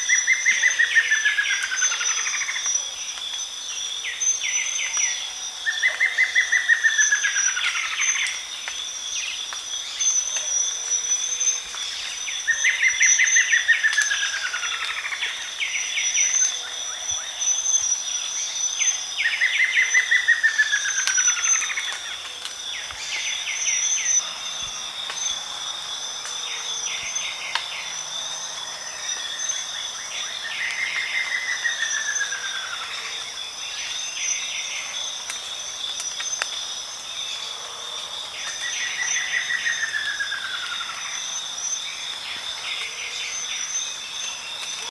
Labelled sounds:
Plain Antvireo (Dysithamnus mentalis)
- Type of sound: song